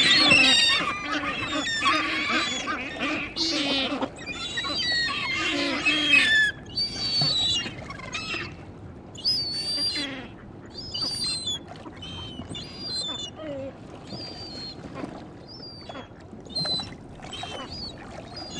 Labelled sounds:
Caspian Gull (Larus cachinnans)
- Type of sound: Call